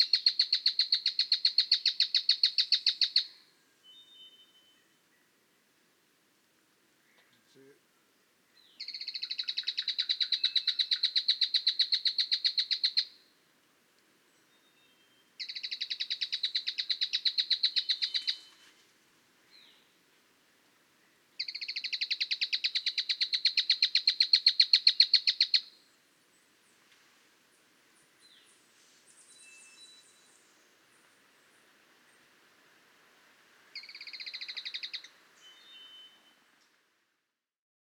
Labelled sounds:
Silvery-fronted Tapaculo (Scytalopus argentifrons)
- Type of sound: song